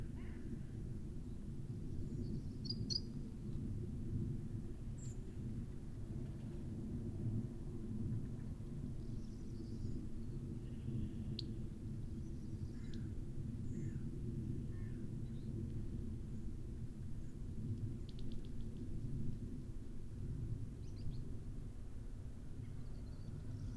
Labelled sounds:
Corn Bunting (Emberiza calandra)
- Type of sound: call, song
- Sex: male
- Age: adult
- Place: Ryedale District, (near West Lutton), North Yorkshire, England, United Kingdom
- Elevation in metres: 90
- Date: 2019-12-07 08:50
- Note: Corn bunting song ... parabolic ... not filtered ... background noise